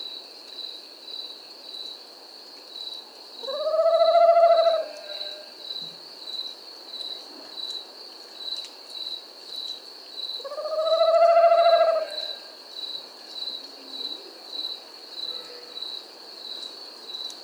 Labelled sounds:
Tawny Owl (Strix aluco)
- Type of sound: song
- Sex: male
- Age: adult
- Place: Ploërmel, Morbihan, Bretagne, France
- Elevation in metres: 50
- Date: 2023-05-05 22:00